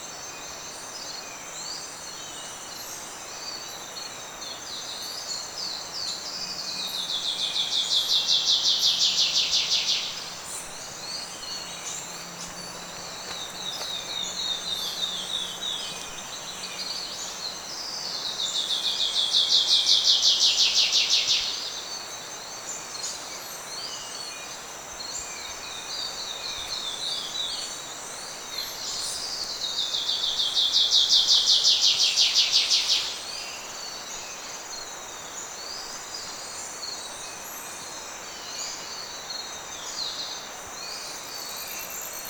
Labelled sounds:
Buff-rumped Warbler (Myiothlypis fulvicauda)
- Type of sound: song
- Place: Reserva Natural Cañon del Río Claro “ El Refugio”, Antioquia, Colombia
- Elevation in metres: 350
- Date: 2012-09-09 05:55
- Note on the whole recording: Uno en suelo.Reference:OHM100_0198